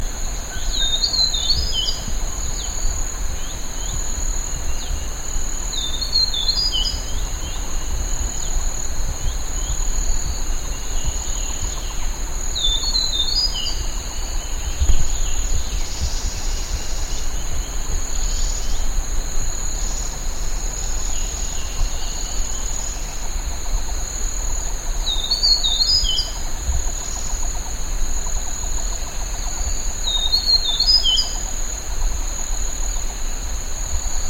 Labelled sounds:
Huet's Fulvetta (Alcippe hueti)
- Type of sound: song
- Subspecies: hueti
- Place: Guangdong province, Nan Kun Shan, China
- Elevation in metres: 550
- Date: 2011-07-04